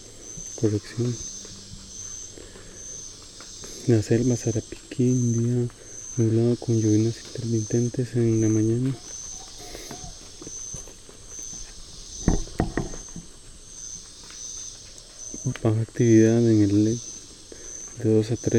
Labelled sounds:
Long-billed Hermit (Phaethornis longirostris)
- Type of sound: song